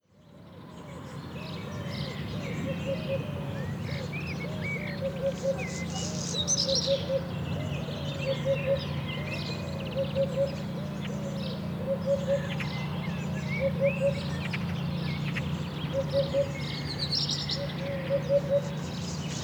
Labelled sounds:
Eurasian Hoopoe (Upupa epops)
- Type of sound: song
- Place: Hochdorf / Enz, Baden-Württemberg, Germany
- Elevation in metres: 360
- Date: 2019-06-11 8:30